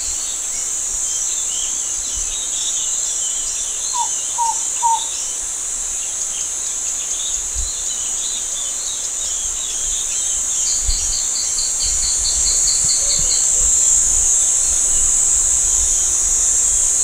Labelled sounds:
Rainforest Scops Owl (Otus rutilus)
- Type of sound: call